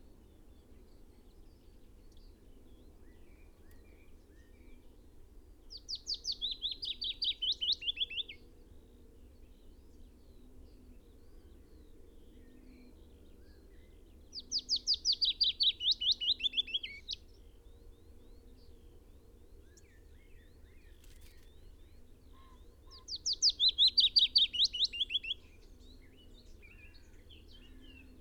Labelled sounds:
Willow Warbler (Phylloscopus trochilus)
- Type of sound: song